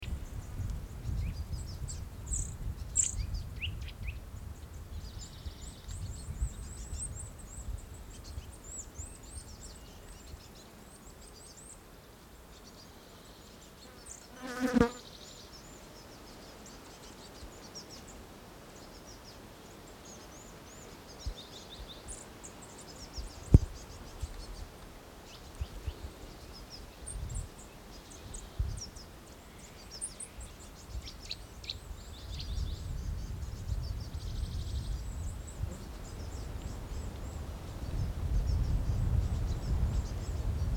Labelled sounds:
Eurasian Nuthatch (Sitta europaea)
- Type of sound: song
- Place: Entresierras (near Casafranca), Salamanca, Castile and León, Spain
- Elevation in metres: 1000
- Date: 2022-07-02 11:00